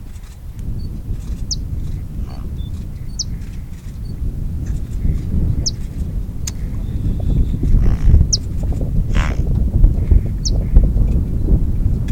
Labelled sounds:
Lesser Rhea (Rhea pennata)
- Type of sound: call
- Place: Pali Aike road, San Gregorio region, XII región, Chile
- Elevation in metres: 200
- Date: 2018-11-01 14:00
- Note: calls of an excited bird coming towards the vehicle